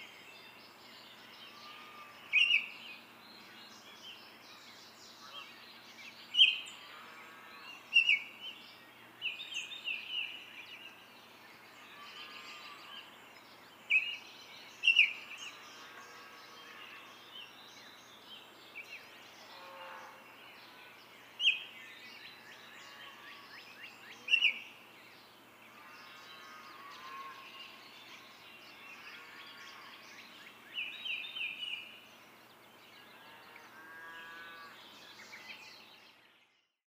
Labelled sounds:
Baltimore Oriole (Icterus galbula)
- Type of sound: call